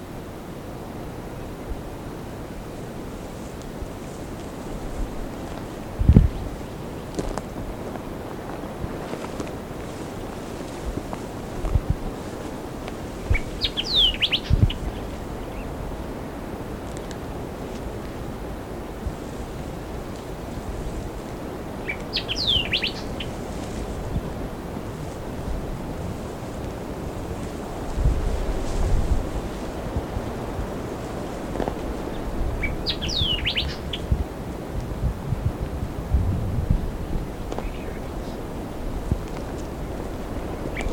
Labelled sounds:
White-eyed Vireo (Vireo griseus)
- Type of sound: song